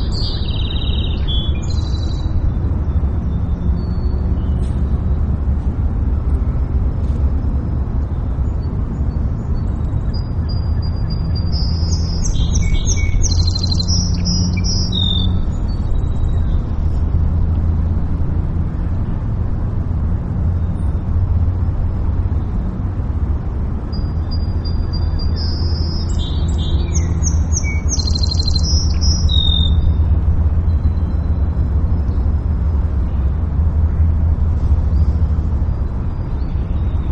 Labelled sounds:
Song Sparrow (Melospiza melodia)
- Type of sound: song